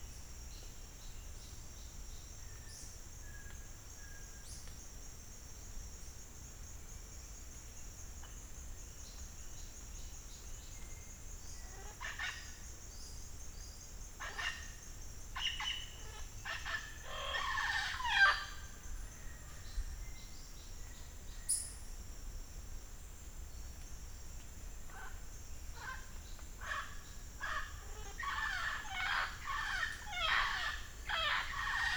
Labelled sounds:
Southern Mealy Amazon (Amazona farinosa)
- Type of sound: song